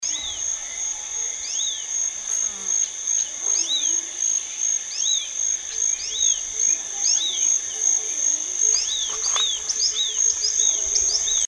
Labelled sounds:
Collared Sunbird (Hedydipna collaris)
- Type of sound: call
- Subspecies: somereni
- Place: Boseme Inn, Mundemba, Cameroon
- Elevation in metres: 100
- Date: 2012-03-29